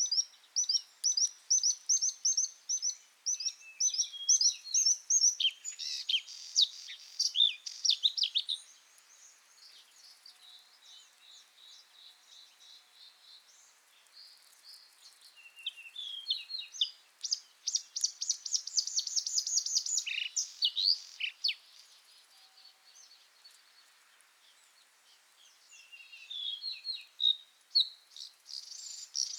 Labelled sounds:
Bluethroat (Luscinia svecica)
- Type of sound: song